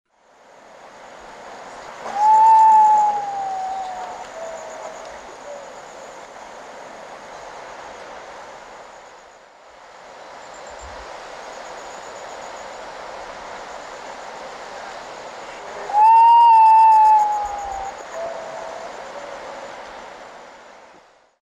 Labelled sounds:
Common Potoo (Nyctibius griseus)
- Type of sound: song
- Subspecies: panamensis
- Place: Loja: Celica-El Empalme road, Ecuador
- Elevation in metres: 880